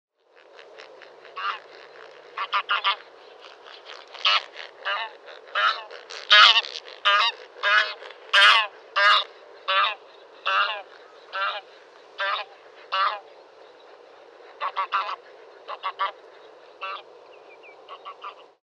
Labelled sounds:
Greylag Goose (Anser anser)
- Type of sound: call
- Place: Zeebrugge Achterhaven West-Vlaanderen, Belgium
- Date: 2011-04-10
- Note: Group in flight